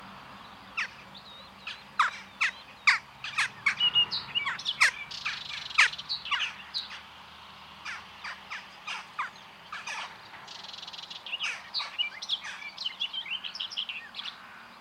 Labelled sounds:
Western Jackdaw (Coloeus monedula)
- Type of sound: flight call
- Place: Gemeinde Ebenfurth (near Sollenau), Wiener Neustadt-Land, Niederösterreich, Austria
- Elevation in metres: 260
- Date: 2022-05-18 08:00
- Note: Bässe etwas gefiltert